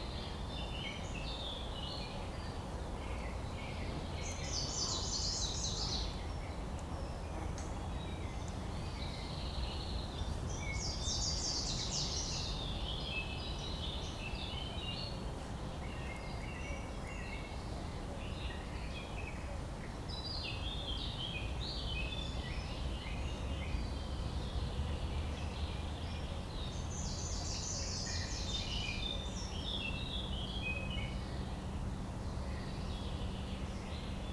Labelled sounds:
Greenish Warbler (Phylloscopus trochiloides)
- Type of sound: song